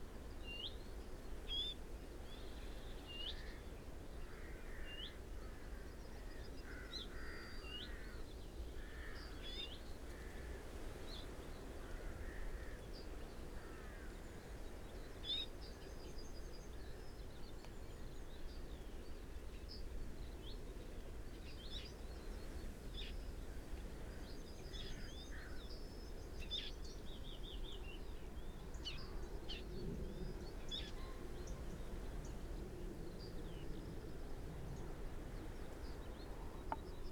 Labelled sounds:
Willow Warbler (Phylloscopus trochilus)
- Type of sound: call